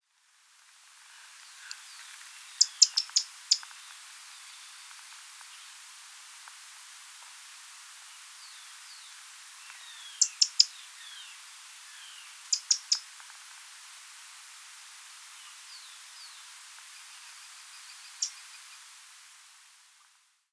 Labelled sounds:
Dusky-tailed Canastero (Pseudasthenes humicola)
- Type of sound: alarm call, call
- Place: Quebrada del Cepillo, Chile
- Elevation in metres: 220
- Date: 2021-08-15 17:30
- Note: ZOOM0008_Tr1 - canastero chileno - contact call.wav